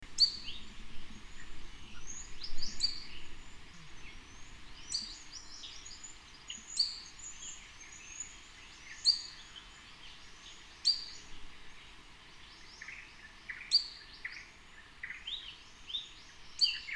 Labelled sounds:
Forest Wagtail (Dendronanthus indicus)
- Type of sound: call
- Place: Bhagewan Mahaveer WLS, Molem, South Goa, Goa, India
- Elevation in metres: 160
- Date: 2014-12-21 09:00